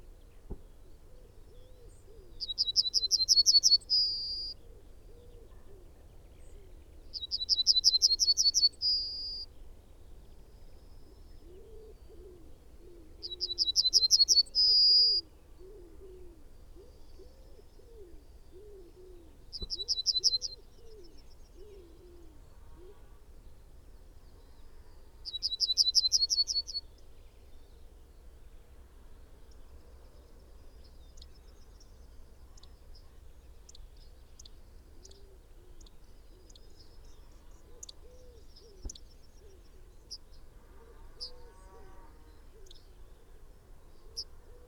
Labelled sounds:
Yellowhammer (Emberiza citrinella)